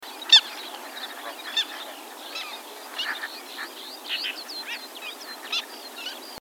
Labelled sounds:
Saunders's Gull (Chroicocephalus saundersi)
- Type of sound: flight call, song
- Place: Yangkou mudflats, Nantong Shi, Jiangsu Sheng, China
- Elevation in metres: 0
- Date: 2016-05-05 12:57